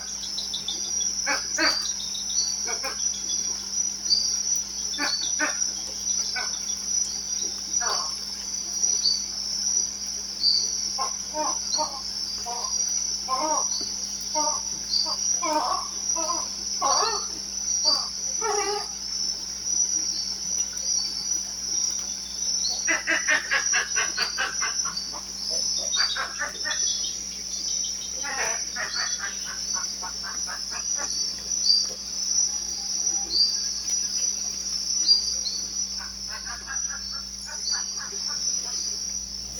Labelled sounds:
Boat-billed Heron (Cochlearius cochlearius)
- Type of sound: song